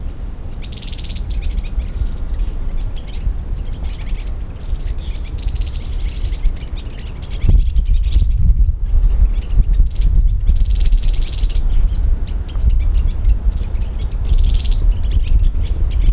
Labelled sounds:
Indochinese Yuhina (Staphida torqueola)
- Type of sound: call
- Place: Lieyu Township, Kinmen County, Taiwan
- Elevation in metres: 100
- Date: 2022-12-28 08:20